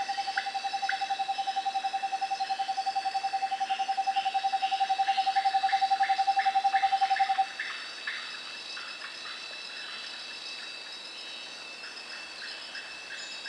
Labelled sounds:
Black-capped Screech Owl (Megascops atricapilla)
- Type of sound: song